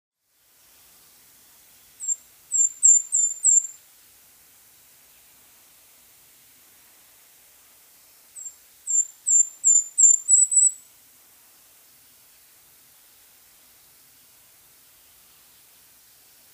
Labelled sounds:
Golden-crowned Kinglet (Regulus satrapa)
- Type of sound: call
- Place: Chapman Saddle Rd, Sierra County, California, United States
- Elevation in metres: 1700
- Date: 2022-05-23 06:16